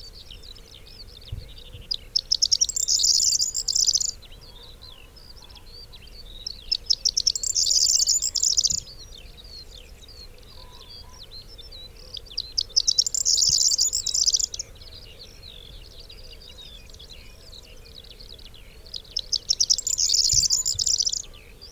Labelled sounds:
Corn Bunting (Emberiza calandra)
- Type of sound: song